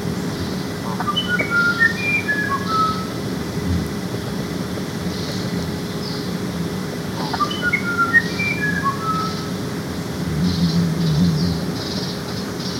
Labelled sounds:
Musician Wren (Cyphorhinus arada)
- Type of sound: song